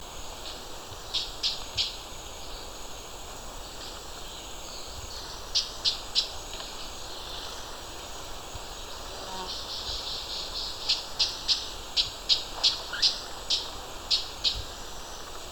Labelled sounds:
Wedge-billed Woodcreeper (Glyphorynchus spirurus)
- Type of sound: call
- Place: Iracema falls, Presidente Figueiredo, Amazonas, Brazil
- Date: 2006-07-17 10:00
- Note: ID certainty 100%. (Archiv. tape 391 side B track 9 seq. A)